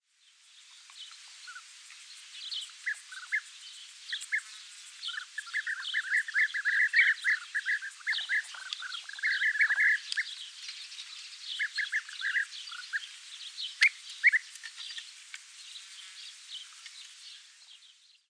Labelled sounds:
European Bee-eater (Merops apiaster)
- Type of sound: call
- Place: Aman Kutan, Kashkadarya Province, Uzbekistan
- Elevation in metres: 1600
- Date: 2015-05-27 10:30